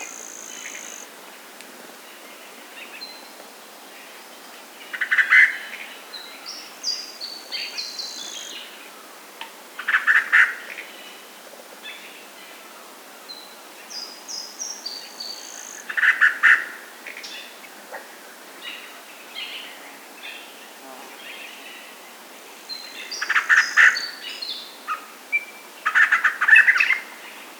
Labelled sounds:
Little Greenbul (Eurillas virens)
- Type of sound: call